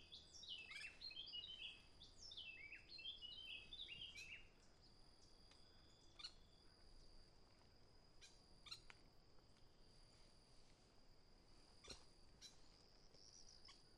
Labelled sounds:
Striped Treehunter (Thripadectes holostictus)
- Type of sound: call